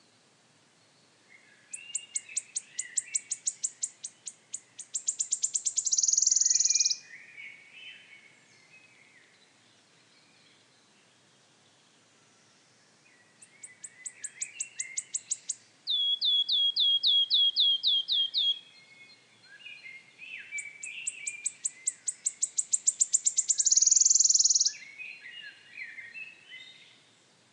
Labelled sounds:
Wood Warbler (Phylloscopus sibilatrix)
- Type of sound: song